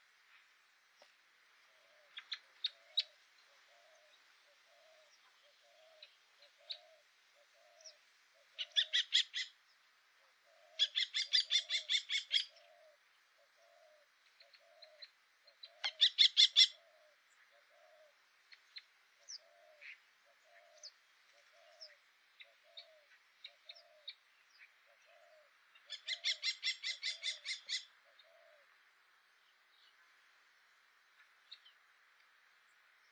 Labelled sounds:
Common Kestrel (Falco tinnunculus)